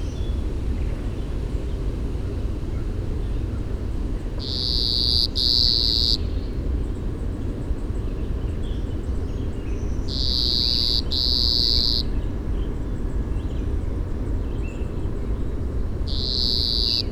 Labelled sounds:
Clay-colored Sparrow (Spizella pallida)
- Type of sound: song